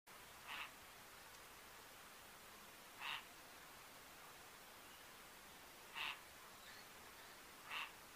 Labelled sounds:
Eurasian Hoopoe (Upupa epops)
- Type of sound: flight call
- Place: la lantejuela, sevilla, andalucía, Spain
- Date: 2016-03-17
- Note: Algunas abubillas que habitan en un cortijo donde cría una colonia de cernícalos primilla. Estas edificaciones semiderrumbadas están rodeadas de un mosaico de olivar, barbecho y cultivos de cereal